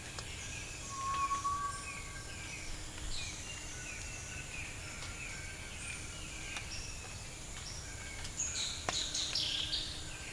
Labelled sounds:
Golden-headed Manakin (Ceratopipra erythrocephala)